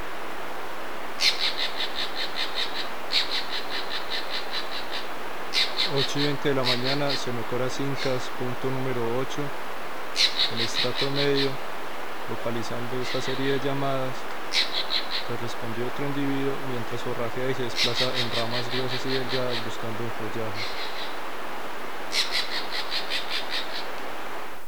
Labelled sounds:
Inca Jay (Cyanocorax yncas)
- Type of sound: song